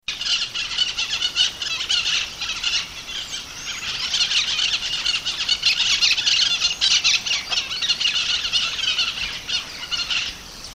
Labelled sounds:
White-eyed Parakeet (Psittacara leucophthalmus)
- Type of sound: song
- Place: Monte Alegre do Sul, Sao Paulo State, Brazil
- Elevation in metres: 748
- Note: a group in trees